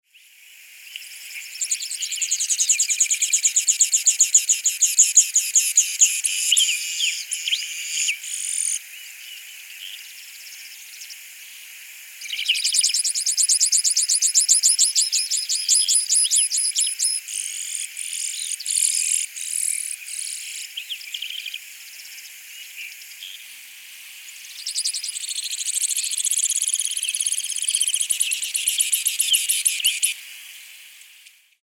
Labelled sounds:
Grassland Yellow Finch (Sicalis luteola)
- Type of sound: song
- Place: PN Lago Puelo, Chubut, Argentina